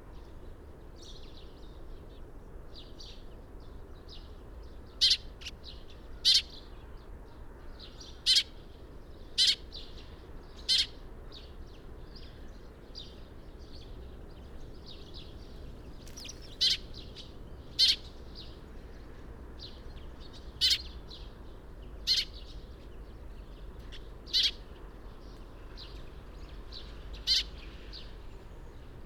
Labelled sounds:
Eurasian Tree Sparrow (Passer montanus)